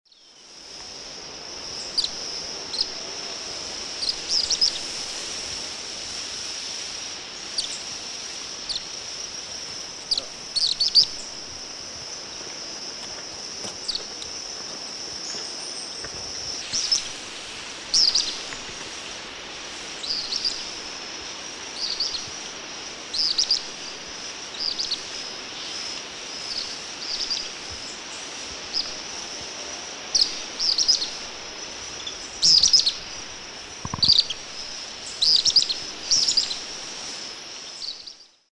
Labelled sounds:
Grey-rumped Swift (Chaetura cinereiventris)
- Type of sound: flight call
- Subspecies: sclateri
- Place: Napo: km 53 Loreto road, Ecuador
- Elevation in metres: 1150
- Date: 1997-04-15